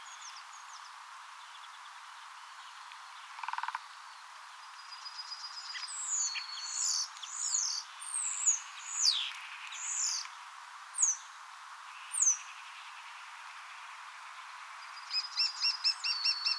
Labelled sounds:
Common Starling (Sturnus vulgaris)
- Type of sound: song